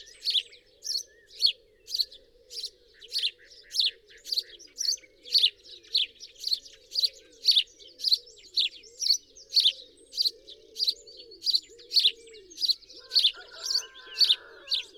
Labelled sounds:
House Sparrow (Passer domesticus)
- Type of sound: song